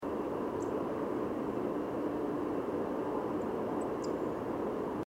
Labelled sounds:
Song Thrush (Turdus philomelos)
- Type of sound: flight call
- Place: Thames View Hill, Chafford Hundred, United Kingdom
- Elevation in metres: 30
- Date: 2017-10-14 23:00